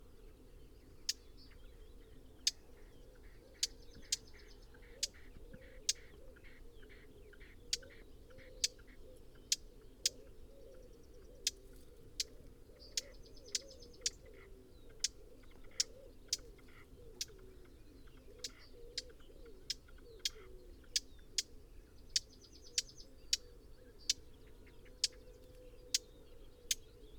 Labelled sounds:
Lesser Whitethroat (Curruca curruca)
- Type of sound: call
- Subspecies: curruca
- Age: adult
- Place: Ryedale District, (near Helperthorpe), North Yorkshire, England, United Kingdom
- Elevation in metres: 80
- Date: 2019-07-16 07:03